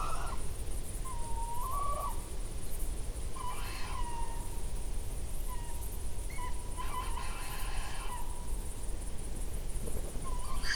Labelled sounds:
Tawny Owl (Strix aluco)